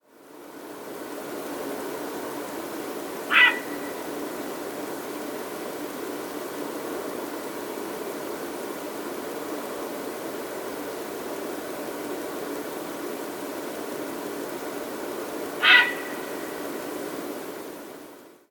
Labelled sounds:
Grey Heron (Ardea cinerea)
- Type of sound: nocturnal flight call
- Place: Uppsala, Uppsala, Uppsala län, Sweden
- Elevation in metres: 30
- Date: 2022-04-01 01:07